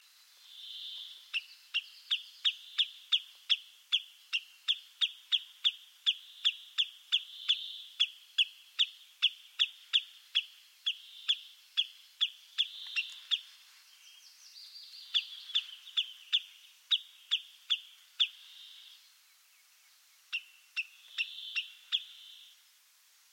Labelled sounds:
Wood Sandpiper (Tringa glareola)
- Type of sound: alarm call, call
- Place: Sotkajaervi lintutorni, Hetta, Finland
- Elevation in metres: 280
- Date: 2012-06-29 08:00
- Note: h4n, Telinga stereo Pro-X, same bird as XC400538